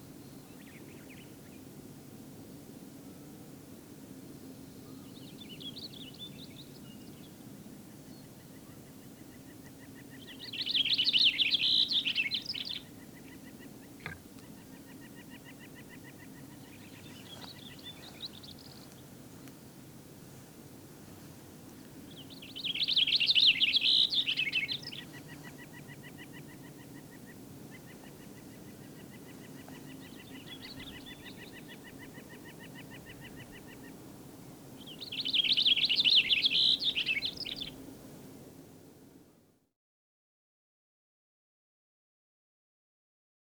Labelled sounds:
Cassin's Finch (Haemorhous cassinii)